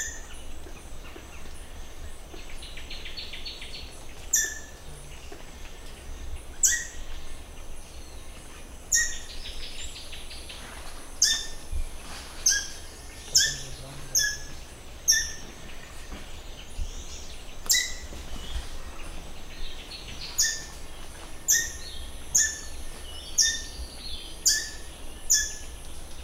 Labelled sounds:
Bernier's Vanga (Oriolia bernieri)
- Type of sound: call